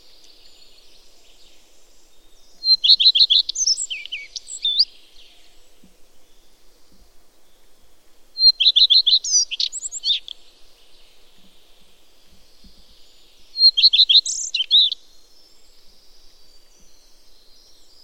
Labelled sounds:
Common Redstart (Phoenicurus phoenicurus)
- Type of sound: song